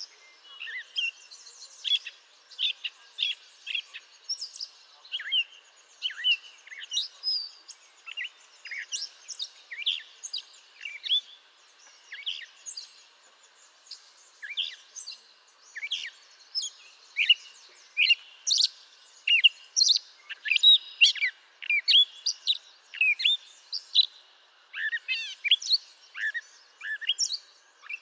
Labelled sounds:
Grey Catbird (Dumetella carolinensis)
- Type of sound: song